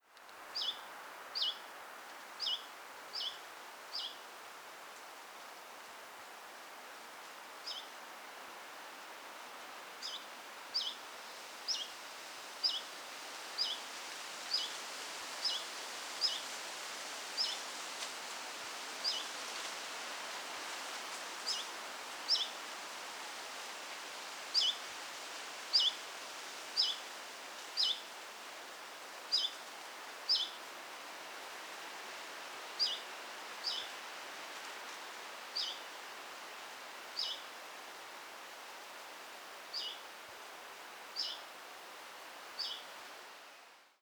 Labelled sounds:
Common Chiffchaff (Phylloscopus collybita)
- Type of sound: sweeoo call
- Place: Saint-Victor-la-Coste, Gard, Occitanie, France
- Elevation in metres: 150
- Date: 2017-04-30 18:15